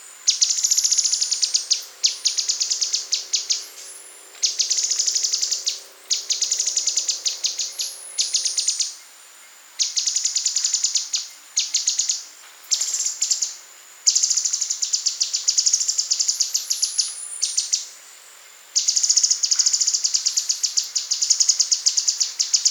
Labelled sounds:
Grey-headed Canary-flycatcher (Culicicapa ceylonensis)
- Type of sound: alarm call